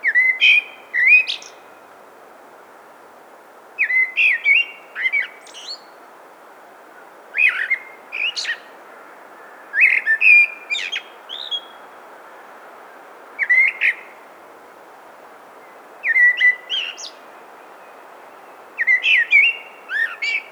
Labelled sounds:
Common Blackbird (Turdus merula)
- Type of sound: song